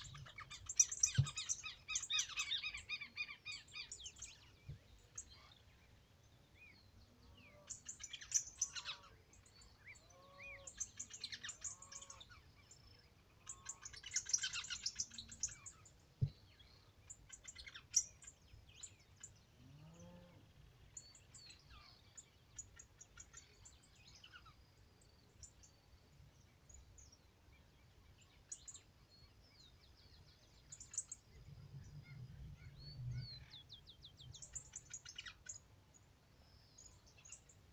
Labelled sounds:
Golden-billed Saltator (Saltator aurantiirostris)
- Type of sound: call
- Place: Federal, Entre Ríos, Argentina
- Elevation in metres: 60
- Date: 2020-04-05 17:30